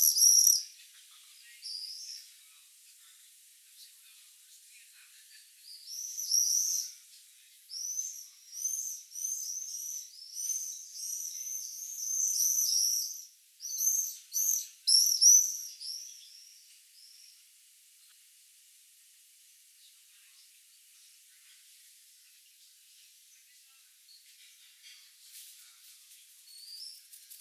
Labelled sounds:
Common Swift (Apus apus)
- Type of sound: song